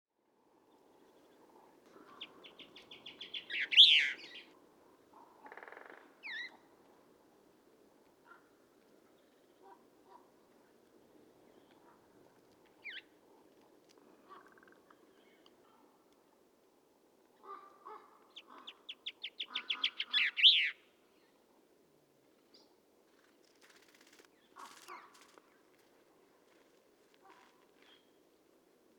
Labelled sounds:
Tenerife Blue Chaffinch (Fringilla teydea)
- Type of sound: call, song
- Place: Pinar Chio, Tenerife, Canarias, Spain
- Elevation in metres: 1500
- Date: 2016-12-27 08:04